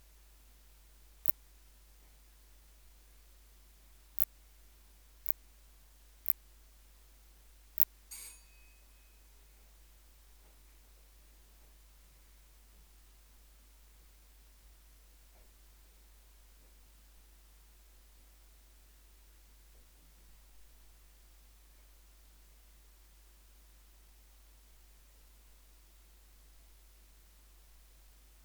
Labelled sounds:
Mediterranean Katydid (Phaneroptera nana)
- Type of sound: ? calling song